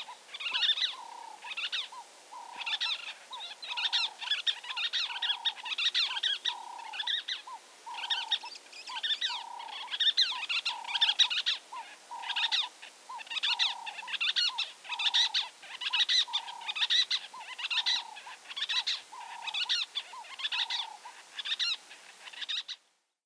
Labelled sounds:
Pygmy Falcon (Polihierax semitorquatus)